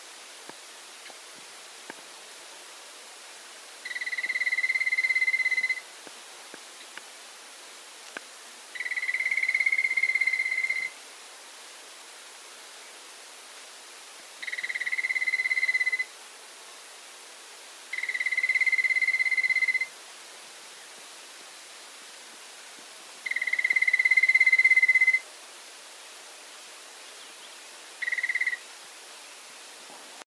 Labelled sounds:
Trilling Gnatwren (Ramphocaenus melanurus)